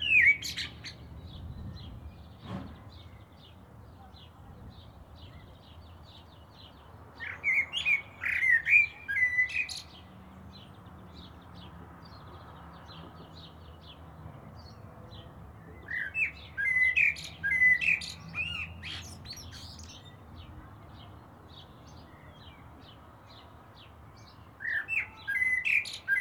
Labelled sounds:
Common Blackbird (Turdus merula)
- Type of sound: song